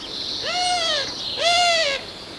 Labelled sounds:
Eurasian Collared Dove (Streptopelia decaocto)
- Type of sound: call
- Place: Gedser, Danmarksgade, Denmark
- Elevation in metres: 8
- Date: 2017-04-16 06:36
- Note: Landing call as bird come in for landing